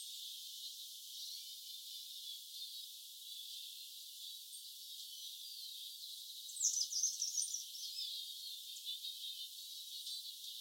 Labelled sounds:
Rusty Flowerpiercer (Diglossa sittoides)
- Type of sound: call